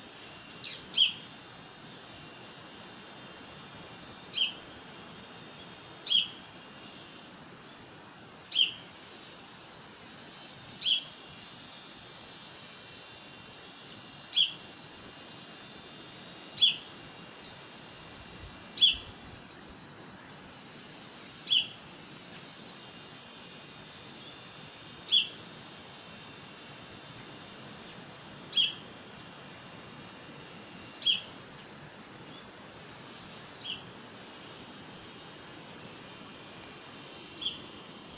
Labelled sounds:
Thick-billed Euphonia (Euphonia laniirostris)
- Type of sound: call